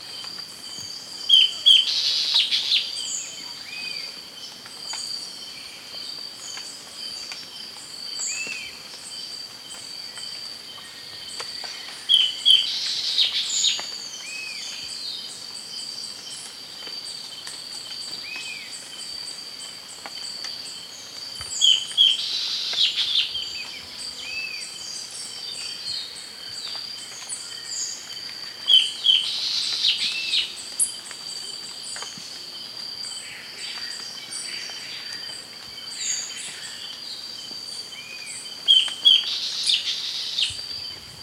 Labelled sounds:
Klages's Antbird (Drymophila klagesi)
- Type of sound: song
- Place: Campamento La Trampa, Tachira, Venezuela
- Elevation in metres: 1000
- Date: 2000-08-02 09:00
- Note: ID certainty 100%. (Archiv. tape 115 side A track 4 seq. B)